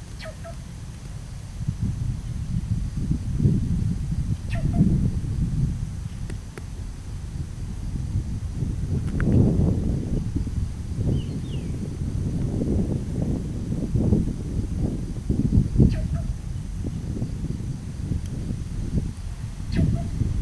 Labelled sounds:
Philippine Coucal (Centropus viridis)